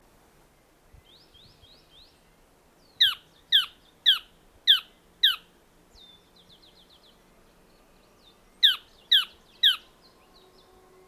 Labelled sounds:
Tschudi's Tapaculo (Scytalopus acutirostris)
- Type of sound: call
- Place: Carpish Tunnel, Huánuco, Peru
- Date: 2008-07-30 06:40
- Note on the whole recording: ID certainty 100%. (Archiv. tape 533 side A track 158 seq. A)